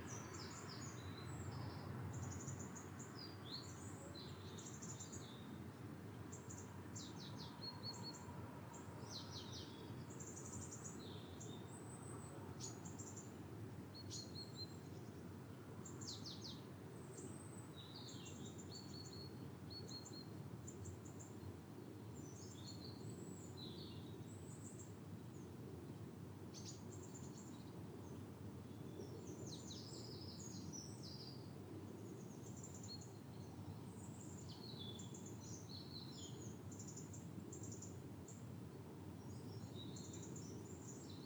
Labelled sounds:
Eurasian Blue Tit (Cyanistes caeruleus)
- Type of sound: call